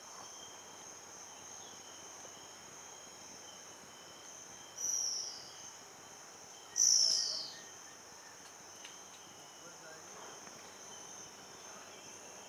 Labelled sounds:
White-crowned Manakin (Pseudopipra pipra)
- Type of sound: call
- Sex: male
- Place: Manacapuru, Amazonas, Brazil
- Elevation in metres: 40
- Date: 2019-08-13 08:00